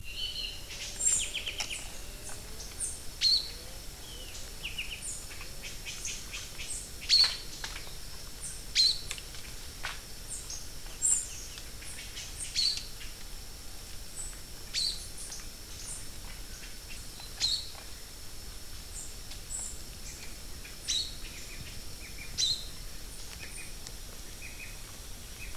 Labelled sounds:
Restinga Tyrannulet (Phylloscartes kronei)
- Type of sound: call
- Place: Itapoá - Volta Velha, Santa Catarina, Brazil
- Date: 2004-08-09 09:00
- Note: ID certainty 100%. (Archiv. tape 333 side B track 15 seq. A)